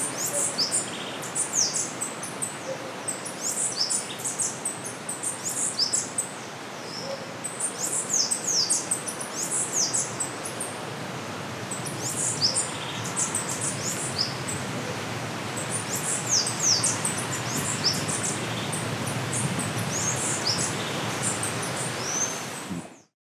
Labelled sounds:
Bananaquit (Coereba flaveola)
- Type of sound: song